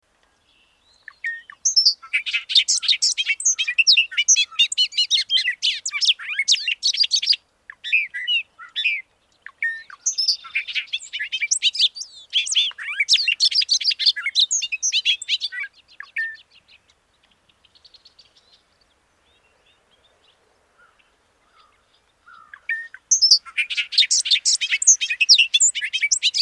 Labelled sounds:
Bobolink (Dolichonyx oryzivorus)
- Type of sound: song
- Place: Day Creek Campground, Pocahontas Co., West Virginia, United States
- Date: 2010-05-04 11:00
- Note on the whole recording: song from a perched bird